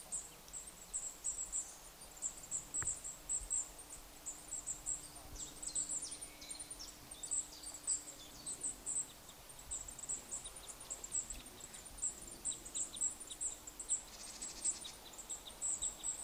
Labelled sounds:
Common Firecrest (Regulus ignicapilla)
- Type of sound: call